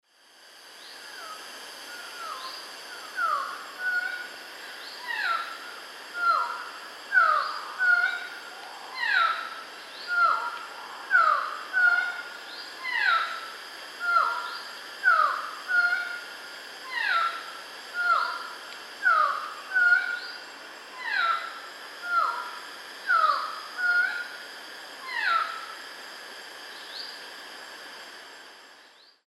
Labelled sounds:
New Guinea Friarbird (Philemon novaeguineae)
- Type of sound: song
- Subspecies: jobiensis
- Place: Nena River, West Sepik Province, Papua New Guinea
- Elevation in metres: 340
- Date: 2010-02-05 17:45